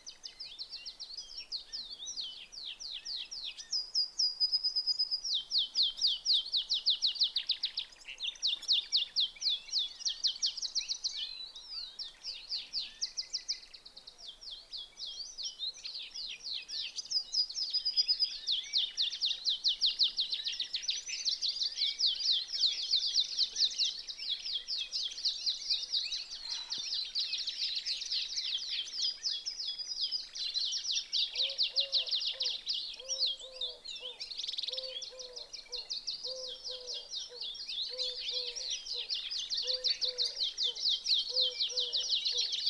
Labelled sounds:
Atlantic Canary (Serinus canaria)
- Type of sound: song